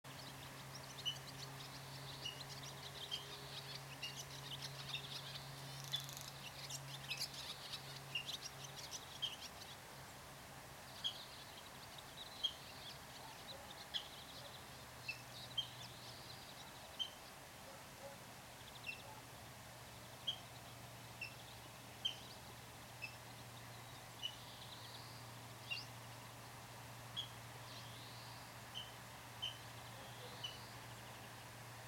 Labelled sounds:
Water Rail (Rallus aquaticus)
- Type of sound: call
- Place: Tüki, Tähtvere Parish, Tartu County, Estonia
- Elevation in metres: 30
- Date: 2010-07-26 07:00
- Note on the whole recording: ticking calls